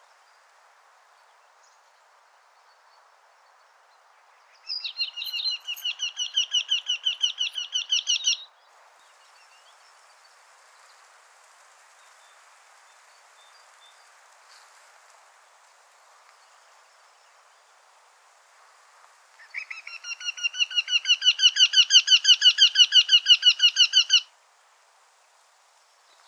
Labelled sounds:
Eurasian Wryneck (Jynx torquilla)
- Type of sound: song